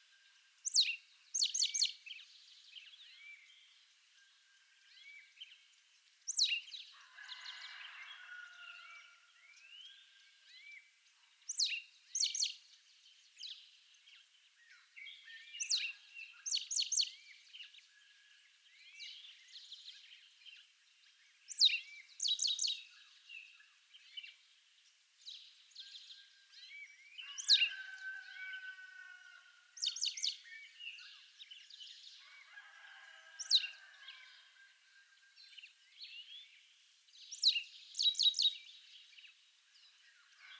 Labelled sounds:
Rusty Sparrow (Aimophila rufescens)
- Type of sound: song